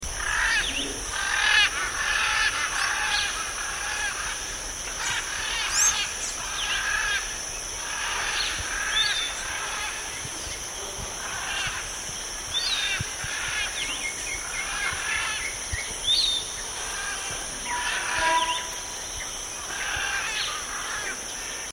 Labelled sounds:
Blue-and-yellow Macaw (Ara ararauna)
- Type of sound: call
- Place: Cana, Darien Province, Panama
- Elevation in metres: 500
- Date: 2009-06-23 7:00